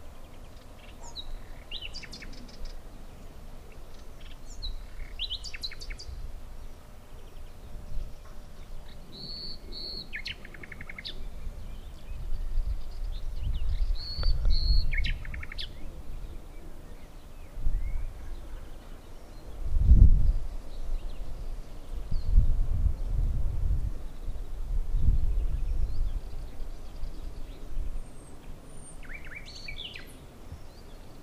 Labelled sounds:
Common Nightingale (Luscinia megarhynchos)
- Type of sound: song